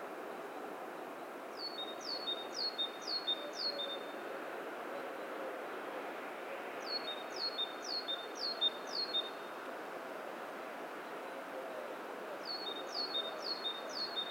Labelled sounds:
Great Tit (Parus major)
- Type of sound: song